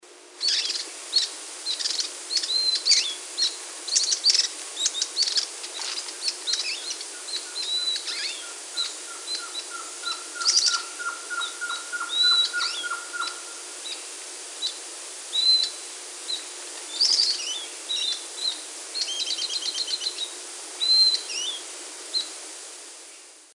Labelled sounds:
Southern Beardless Tyrannulet (Camptostoma obsoletum)
- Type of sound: call, song
- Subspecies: obsoletum
- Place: Intervales State Park. Residential area, Brazil
- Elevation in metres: 830
- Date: 1997-08-20 07:05